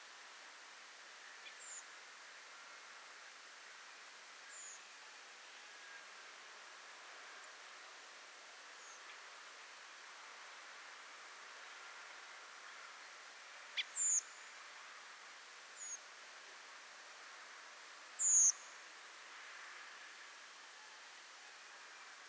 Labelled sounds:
Redwing (Turdus iliacus)
- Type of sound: nocturnal flight call
- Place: Plaça Vila VNG - Catalunya, Spain
- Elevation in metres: 20
- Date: 2022-11-03 04:35